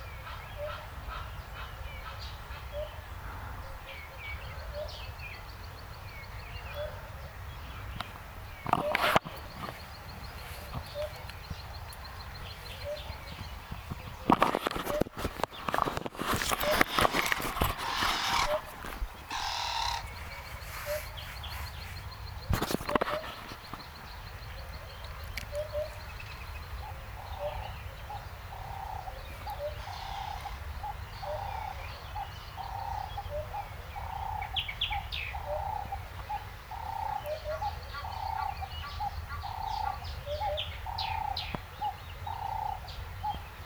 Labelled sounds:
African Hoopoe (Upupa africana)
- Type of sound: call